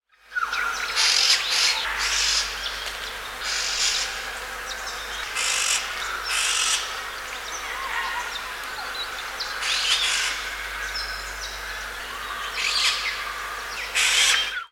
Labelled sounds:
White-bellied Cuckooshrike (Coracina papuensis)
- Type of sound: call
- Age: juvenile
- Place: Warrumbungle National Park, New South Wales, Australia
- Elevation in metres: 460
- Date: 2015-03-31 17:00